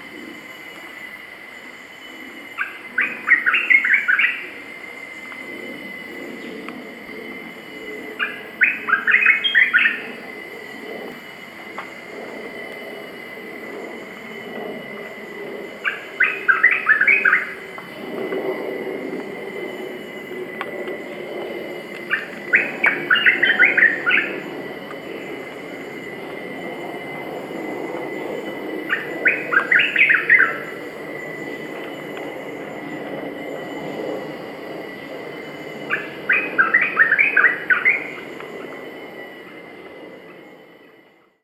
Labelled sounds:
Stripe-throated Bulbul (Pycnonotus finlaysoni)
- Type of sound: song